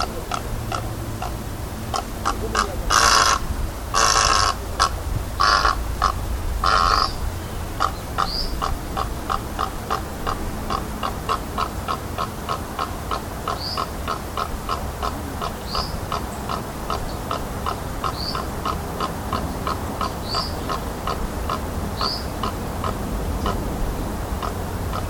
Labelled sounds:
Great Egret (Ardea alba)
- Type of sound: call